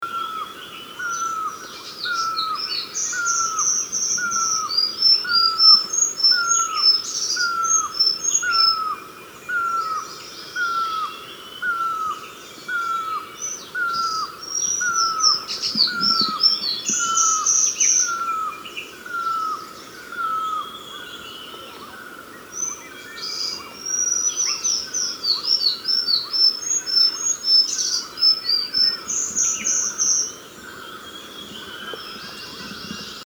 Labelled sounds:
White-gorgeted Flycatcher (Anthipes monileger)
- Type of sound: song
- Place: Bompu Camp, Eaglenest, Arunachal Pradesh, India
- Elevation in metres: 1900
- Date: 2019-04-24 05:00